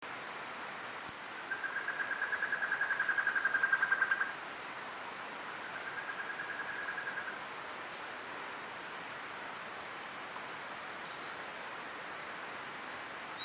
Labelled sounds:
Amazonian Antshrike (Thamnophilus amazonicus)
- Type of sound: song
- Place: Porto Estrela, Mato Grosso, Brazil
- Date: 2017-07-03 08:30